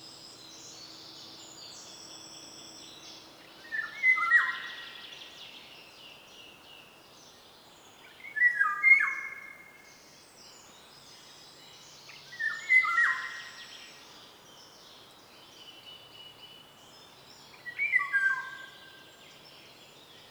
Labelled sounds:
Eurasian Golden Oriole (Oriolus oriolus)
- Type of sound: song